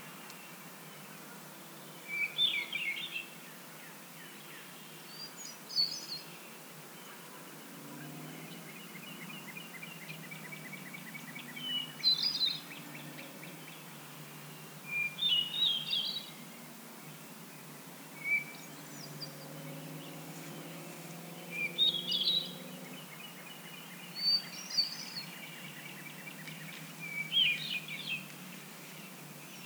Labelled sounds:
Hermit Thrush (Catharus guttatus)